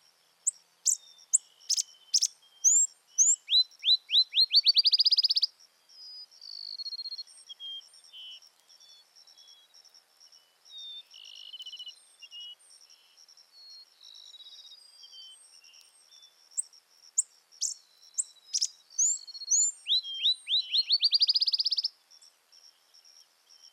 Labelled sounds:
Botteri's Sparrow (Peucaea botterii)